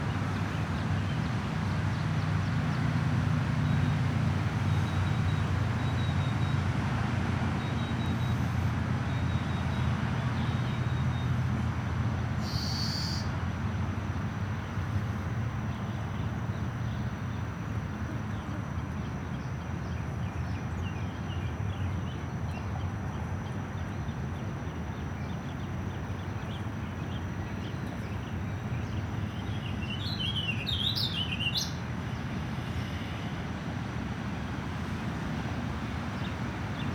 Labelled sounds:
Warbling Vireo (Vireo gilvus)